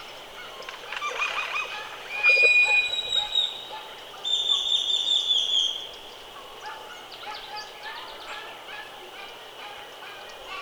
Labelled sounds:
Great-tailed Grackle (Quiscalus mexicanus)
- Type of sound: call